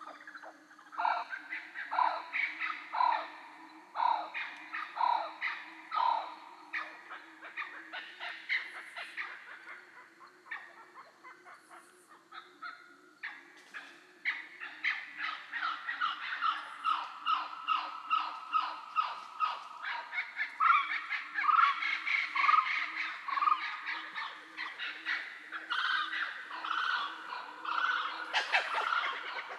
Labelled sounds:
Blue-winged Kookaburra (Dacelo leachii)
- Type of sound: song